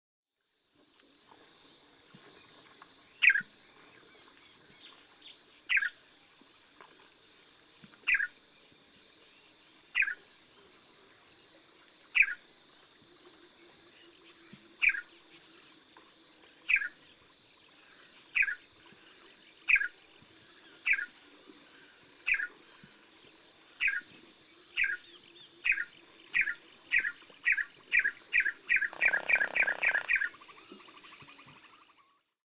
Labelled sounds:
Little Rush Warbler (Bradypterus baboecala)
- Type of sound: song
- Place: Lake Mweru around Chabilikila, Luapula province, Zambia
- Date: 2016-09-18 05:30